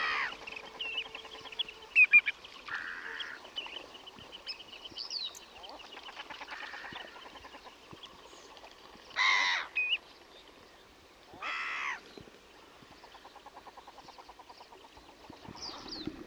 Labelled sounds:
Common Ringed Plover (Charadrius hiaticula)
- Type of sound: flight call
- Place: Sääre, Saaremaa Parish, Saare maakond, Estonia
- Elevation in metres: 0
- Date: 2020-07-10 06:00